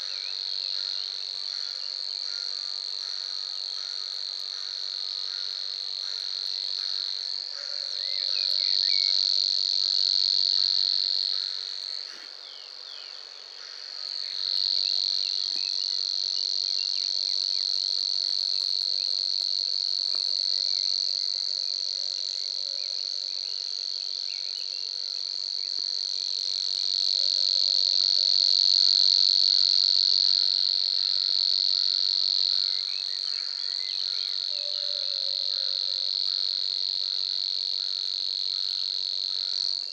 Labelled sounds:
Savi's Warbler (Locustella luscinioides)